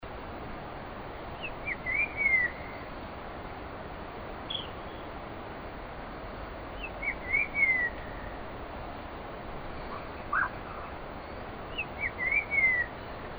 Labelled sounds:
Slate-colored Grosbeak (Saltator grossus)
- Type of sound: song
- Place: Florencia, Caquetá, Colombia
- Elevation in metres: 1100
- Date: 2020-06-03 08:00
- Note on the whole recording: en cultivos de cafe